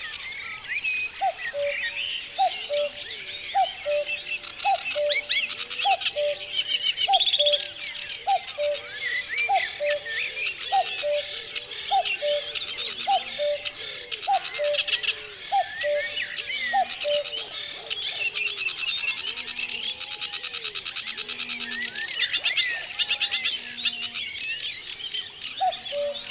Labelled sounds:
Sedge Warbler (Acrocephalus schoenobaenus)